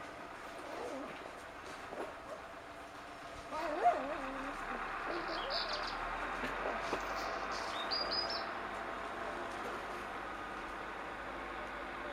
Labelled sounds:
Black Redstart (Phoenicurus ochruros)
- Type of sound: song